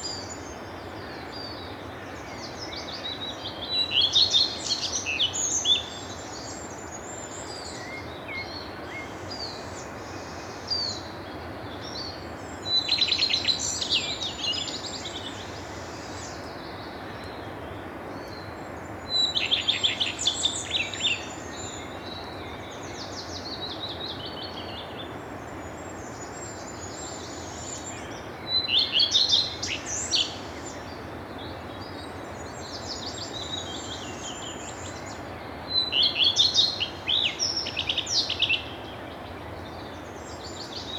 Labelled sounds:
Common Redstart (Phoenicurus phoenicurus)
- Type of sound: song